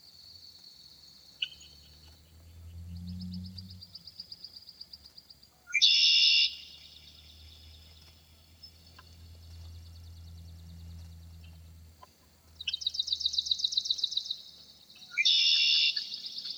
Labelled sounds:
Red-winged Blackbird (Agelaius phoeniceus)
- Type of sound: song